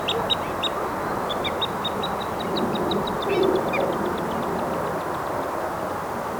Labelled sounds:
Black-winged Stilt (Himantopus himantopus)
- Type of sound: call
- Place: Salinas da Ribeira do Almargem, Tavira, Faro, Portugal
- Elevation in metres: 0
- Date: 2021-11-04 17:51